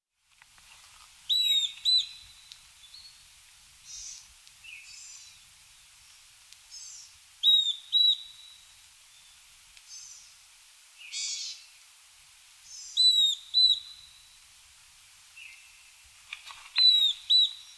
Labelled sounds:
Tumbes Pewee (Contopus punensis)
- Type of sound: song
- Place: El Limon, Lambayeque, Peru
- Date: 2007-12-25 07:30
- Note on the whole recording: ID certainty 100%. (Archiv. tape 521 side A track 114 seq. A)